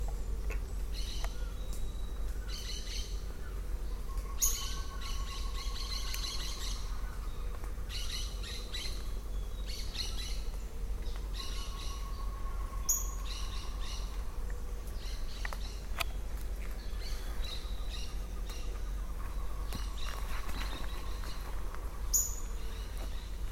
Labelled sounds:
Black-tailed Myiobius (Myiobius atricaudus)
- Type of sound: song
- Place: Churute Reserva, Guayas, Ecuador
- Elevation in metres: 10
- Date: 2015-01-22 09:30